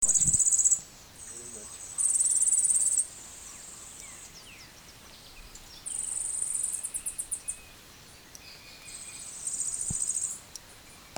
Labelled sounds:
Yellow-faced Grassquit (Tiaris olivaceus)
- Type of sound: song
- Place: Reserva La Romera, Sabaneta, Antioquia, Colombia
- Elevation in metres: 1900
- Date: 2014-02-23 06:30